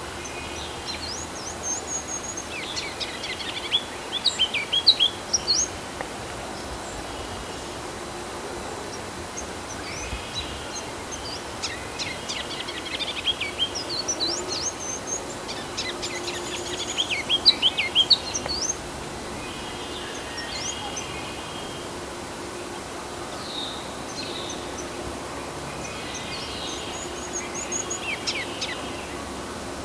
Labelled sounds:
Ruby-crowned Kinglet (Corthylio calendula)
- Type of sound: song
- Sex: male
- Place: Ernest Oros Nature Preserve, Avenel, New Jersey, United States
- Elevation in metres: 0
- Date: 2020-04-11 07:30
- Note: Fresh water swamp